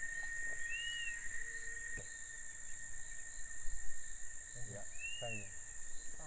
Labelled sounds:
Dusky-capped Flycatcher (Myiarchus tuberculifer)
- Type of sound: masl approx call
- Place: Bosque del Rio Tigre Lodge, Osa Peninsula, Costa Rica
- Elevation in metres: 80
- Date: 2020-03-05 09:00